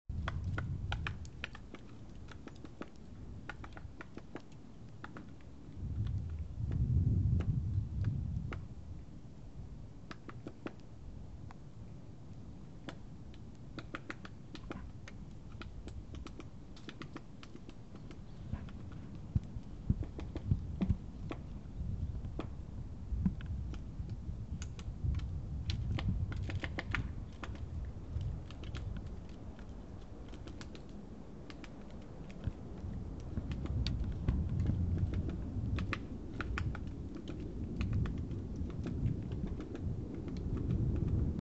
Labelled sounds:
American Three-toed Woodpecker (Picoides dorsalis)
- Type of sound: drumming
- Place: Colorado (near Sedalia), Douglas County, Colorado, United States
- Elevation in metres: 2300
- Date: 2017-01-31 12:47
- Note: Chipping the bark off dead pine tree and drilling holes for grubs. Male ATTW. Got video and photos as well